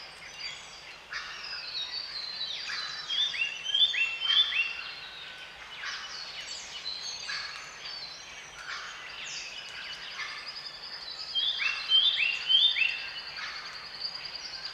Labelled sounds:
Leaden Flycatcher (Myiagra rubecula)
- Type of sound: song